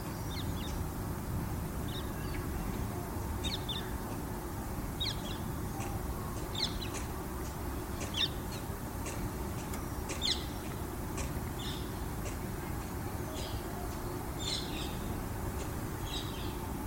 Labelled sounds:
Rose-ringed Parakeet (Psittacula krameri)
- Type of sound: flight call
- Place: Brederolaan, Eindhoven, Noord-Brabant, Netherlands
- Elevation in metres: 20
- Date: 2019-11-11 13:45